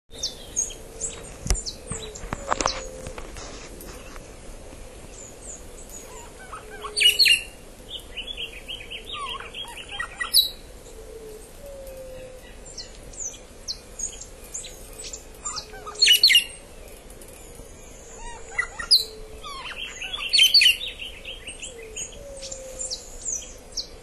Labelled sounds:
Golden-winged Cacique (Cacicus chrysopterus)
- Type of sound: song
- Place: Termas del Arapey, Salto, Uruguay
- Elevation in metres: 40
- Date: 2015-09-30 13:00